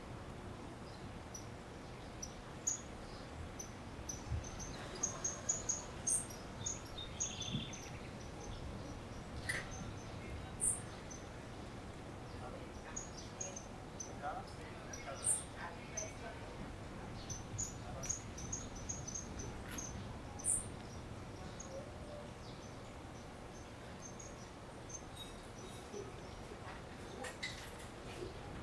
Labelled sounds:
Sick's Swift (Chaetura meridionalis)
- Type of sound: call, flight call
- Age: adult
- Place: São Sebastião, Praia da Juréia São Paulo-SP Brasil, Brazil
- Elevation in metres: 10
- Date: 2022-09-27 12:59
- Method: in the hand